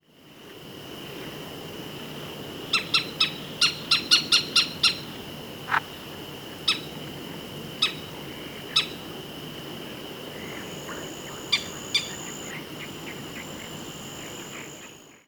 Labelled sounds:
Little Owl (Athene noctua)
- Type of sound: call
- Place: Marjal dels Moros (Sagunt), Valencia, Comunidad Valenciana, Spain
- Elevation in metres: 0
- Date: 2020-06-23 01:45